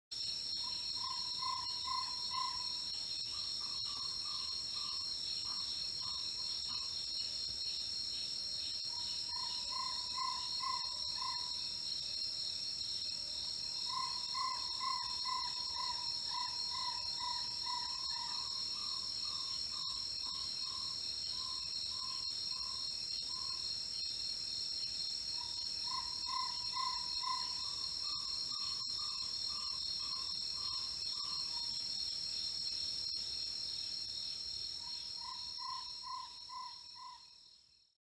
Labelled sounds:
Chestnut-backed Owlet (Glaucidium castanotum)
- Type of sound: call
- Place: Kitulgala Kelani Forest reserve, Sri Lanka
- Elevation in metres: 160
- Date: 2017-02-07 17:53
- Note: Numerous owlets calling around the field area within the national park